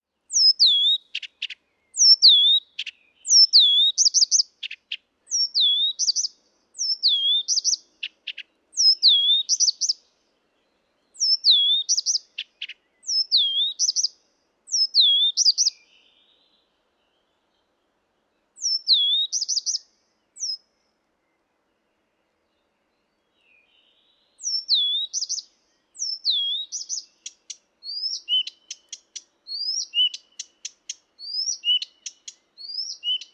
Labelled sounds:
Blyth's Reed Warbler (Acrocephalus dumetorum)
- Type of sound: song
- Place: Ersmark, Umeå Municipality, Västerbottens län, Sweden
- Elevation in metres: 40
- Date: 2021-06-14 23:30